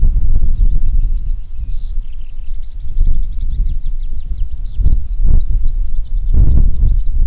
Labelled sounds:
Plumbeous Seedeater (Sporophila plumbea)
- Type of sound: song
- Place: Parque Nacional Serra da Canastra, São Roque de Minas, MG, Brazil
- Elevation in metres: 1100
- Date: 2017-02-14 18:00
- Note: Recorder: Songmeter SM2+ / Microphone: SMX-II / Amplified by factor 4.0 with Raven Pro 1.6 software. Data used in the recorder's undergraduate thesis. Universidade Federal do Rio Grande do Norte, Brazil. Part of the sound collection of the Laboratory of Bioacoustics (LaB), UFRN, Brazil